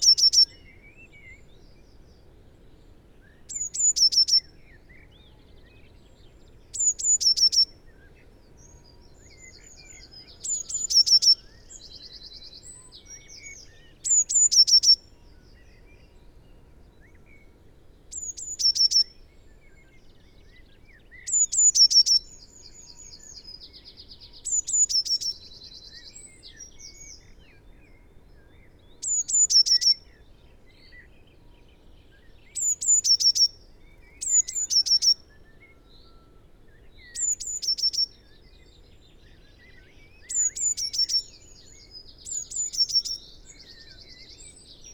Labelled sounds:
Eurasian Blue Tit (Cyanistes caeruleus)
- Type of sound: song